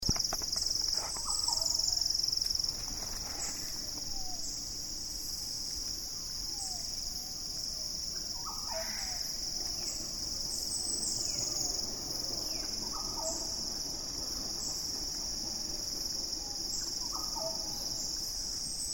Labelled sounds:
Dusky-brown Oriole (Oriolus phaeochromus)
- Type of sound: song
- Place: Foli, Halmahera, Indonesia
- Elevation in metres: 150
- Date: 2011-08-22 06:10